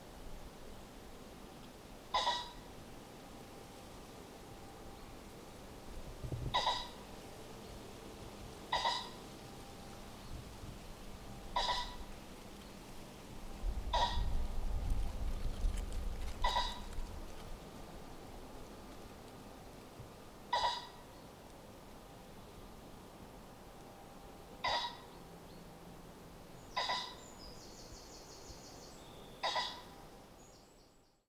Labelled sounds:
Common Pheasant (Phasianus colchicus)